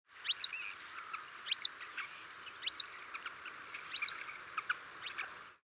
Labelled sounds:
Western Yellow Wagtail (Motacilla flava)
- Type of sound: call
- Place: Nummer Een, Zeeland, Netherlands
- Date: 2011-04-16